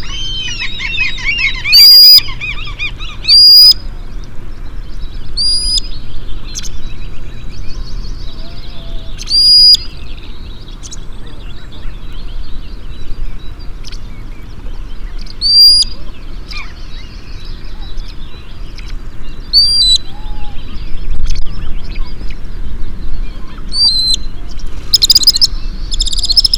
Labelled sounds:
Common Sandpiper (Actitis hypoleucos)